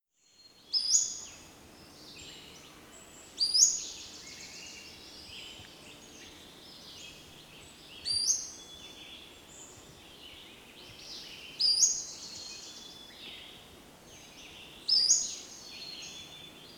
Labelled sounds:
Pacific-slope Flycatcher (Empidonax difficilis)
- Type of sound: song
- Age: adult
- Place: Campbell Valley Regional Park, British Columbia, Canada
- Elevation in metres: 60
- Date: 2002-05-23 09:30
- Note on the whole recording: Two Sennheiser mics. Analog recording with a cassette recorder